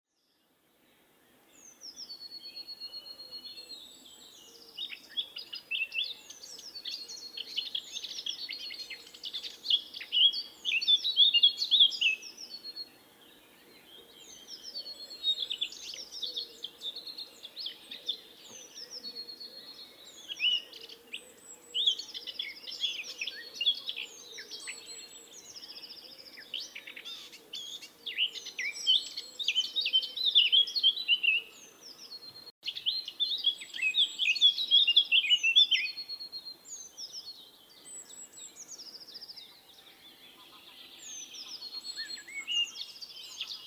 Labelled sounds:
Eurasian Blackcap (Sylvia atricapilla)
- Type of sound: call, song
- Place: Haaksbergen, Haaksbergen, Overijssel, Netherlands
- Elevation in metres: 40
- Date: 2019-04-21 10:00